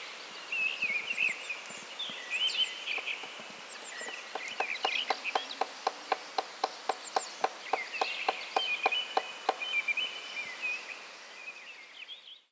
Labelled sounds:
Black Woodpecker (Dryocopus martius)